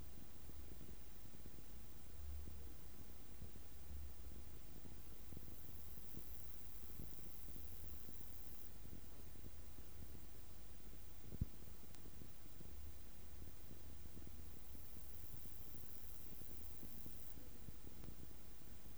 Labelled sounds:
Whitish Meadow Katydid (Conocephalus albescens)
- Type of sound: calling song
- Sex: male
- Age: adult
- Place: New South Wales, Sydney, Australia
- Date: 1983-01-17
- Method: studio recording
- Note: Filename: coal8214_125.wav; light: position-detection lamp?; recorder: Racal; microphone: B&K 1/2 (oder 1/4?); tape no.: R82-5; freisitzend; Mikroentfernung 5 cm